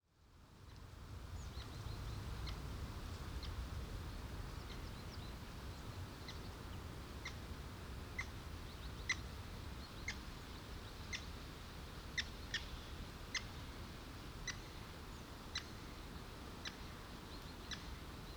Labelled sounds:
Grey-headed Woodpecker (Picus canus)
- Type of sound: call
- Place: Hällögern; Västerbotten, Sweden
- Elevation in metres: 0
- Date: 2022-10-02 07:00